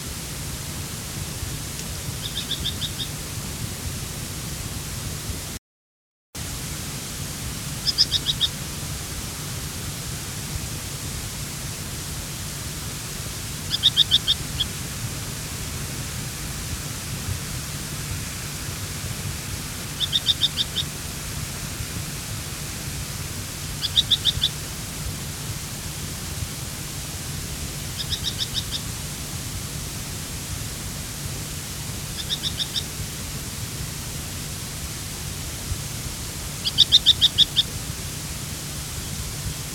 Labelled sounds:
Vilcabamba Tapaculo (Scytalopus urubambae)
- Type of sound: call